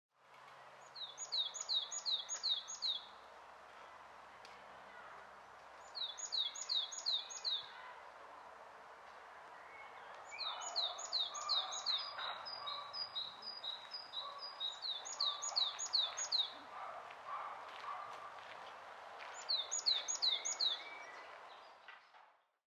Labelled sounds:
Marsh Tit (Poecile palustris)
- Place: Kreisfreie Stadt München (near München), Oberbayern, Bayern, Germany
- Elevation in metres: 550
- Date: 2023-04-10 11:30
- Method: in the hand